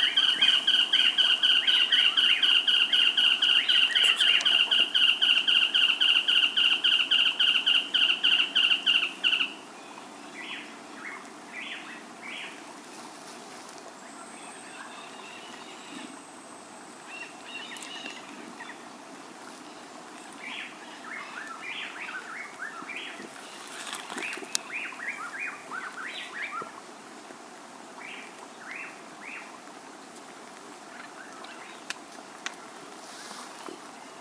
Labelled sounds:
Plain-tailed Wren (Pheugopedius euophrys)
- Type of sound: song